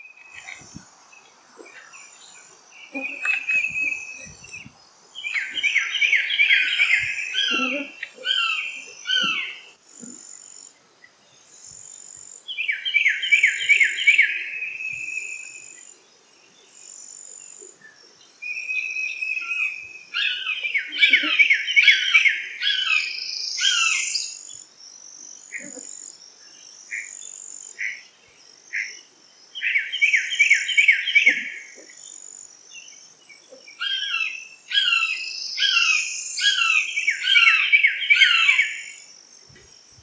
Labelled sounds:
Red-shouldered Hawk (Buteo lineatus)
- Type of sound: call
- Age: nestling
- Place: Mayo, Lafayette County, Florida, United States
- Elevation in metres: 20
- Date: 2020-05-10 12:00
- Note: Nestlings approximately 10 - 12 days old calling; very similar to adult call but quieter with seemingly higher pitch. Adults were nearby and issued occasional calls. Noise reduction applied in Audacity